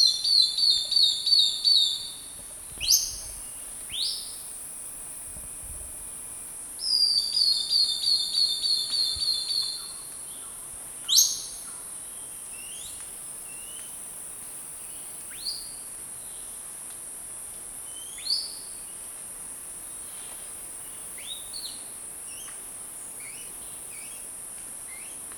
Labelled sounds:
Long-tailed Broadbill (Psarisomus dalhousiae)